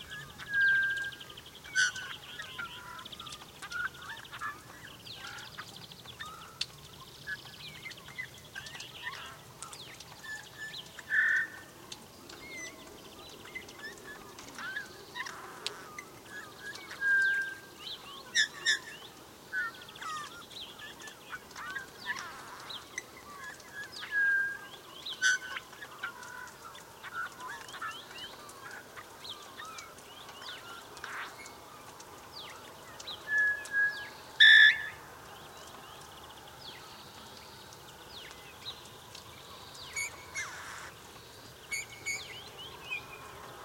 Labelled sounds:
Eurasian Bullfinch (Pyrrhula pyrrhula)
- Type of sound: song